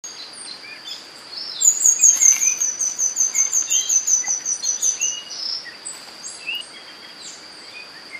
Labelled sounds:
Pin-tailed Manakin (Ilicura militaris)
- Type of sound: song
- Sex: male
- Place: Tabapuã, Cocalzinho de Goiás, Goiás, Brazil
- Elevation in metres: 1100
- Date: 2018-01-18 08:30